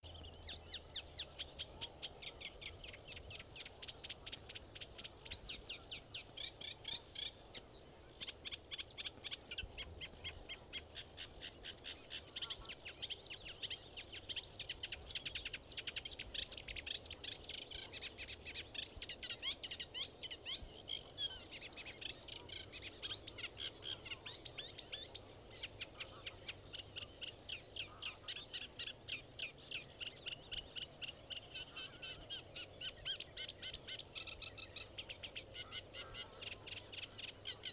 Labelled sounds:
Eurasian Reed Warbler (Acrocephalus scirpaceus)
- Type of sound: song
- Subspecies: scirpaceus
- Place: Lexmond, Vijfheerenlanden, Zuid-Holland, Netherlands
- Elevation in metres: 0
- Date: 2020-05-09 07:20